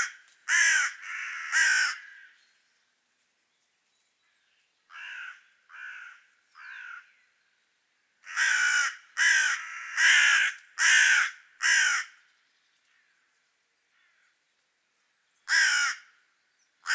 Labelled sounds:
Carrion Crow (Corvus corone)
- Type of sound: alarm call